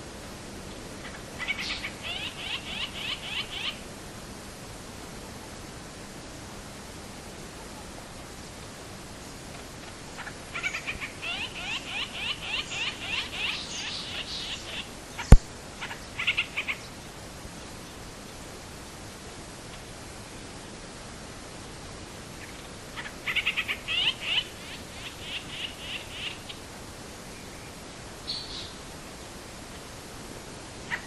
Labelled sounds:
Grey-olive Greenbul (Phyllastrephus cerviniventris)
- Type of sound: song